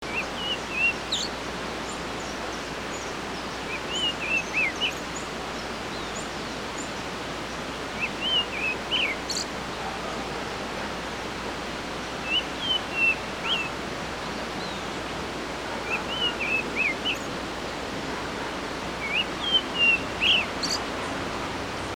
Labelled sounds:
Chiguanco Thrush (Turdus chiguanco)
- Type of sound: song
- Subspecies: chiguanco
- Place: Lamay, Peru
- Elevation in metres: 3060
- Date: 2010-01-15 07:30